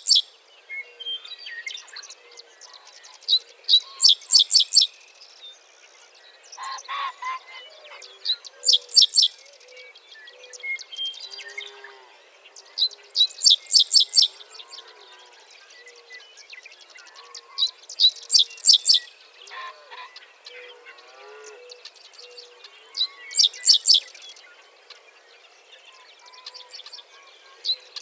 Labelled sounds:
Dickcissel (Spiza americana)
- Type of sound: song